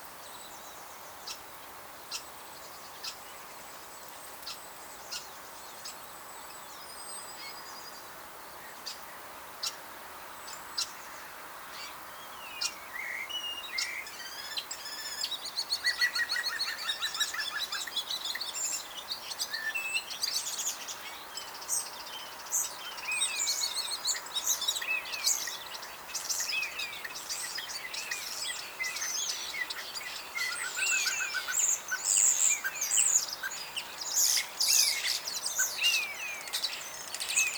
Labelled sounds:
Common Starling (Sturnus vulgaris)